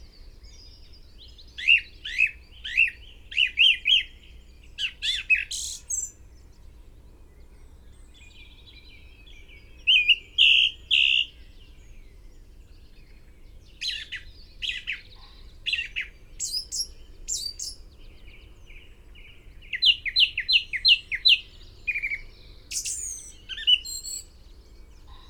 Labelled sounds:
Song Thrush (Turdus philomelos)
- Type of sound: song